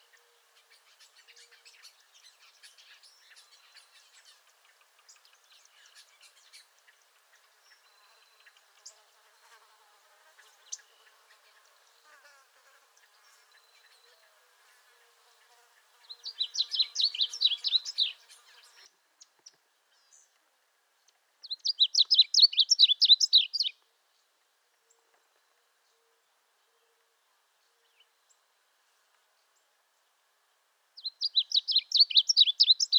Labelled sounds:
Varied Bunting (Passerina versicolor)
- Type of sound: song